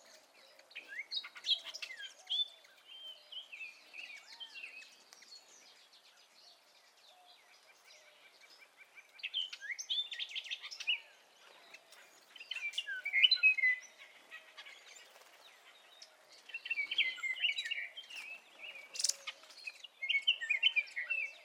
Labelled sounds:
Hooded Oriole (Icterus cucullatus)
- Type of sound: song